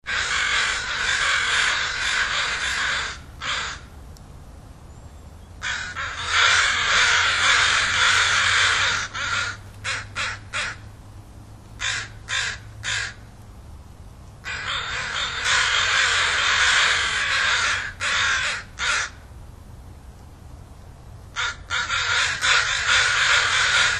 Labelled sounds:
American Crow (Corvus brachyrhynchos)
- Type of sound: call
- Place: Christmas Hill, Victoria, Vancouver Island, British Columbia, Canada
- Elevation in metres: 60
- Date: 2011-07-09 06:00